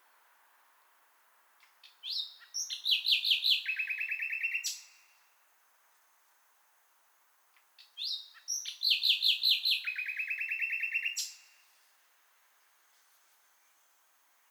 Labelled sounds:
Common Nightingale (Luscinia megarhynchos)
- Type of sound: song